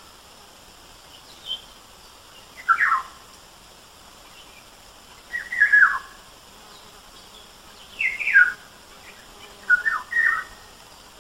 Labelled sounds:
Eurasian Golden Oriole (Oriolus oriolus)
- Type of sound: song